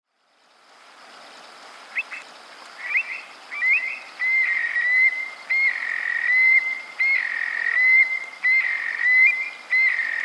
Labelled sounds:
Eurasian Stone-curlew (Burhinus oedicnemus)
- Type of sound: song
- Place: Oued Souss, Morocco
- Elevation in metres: 3
- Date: 2014-02-28 18:15